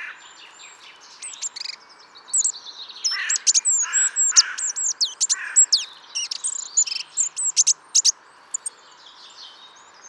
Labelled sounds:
Goldcrest (Regulus regulus)